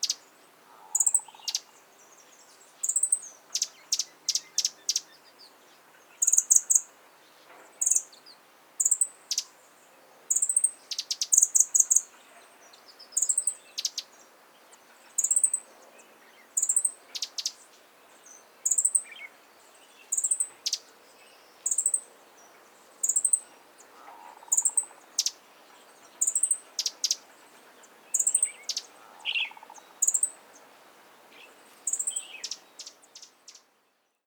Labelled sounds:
Red Fody (Foudia madagascariensis)
- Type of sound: call